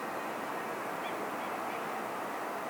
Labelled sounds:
Common Moorhen (Gallinula chloropus)
- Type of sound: nocturnal flight call
- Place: Montpellier, Hérault, Occitanie, France
- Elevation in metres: 30
- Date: 2020-04-03 22:29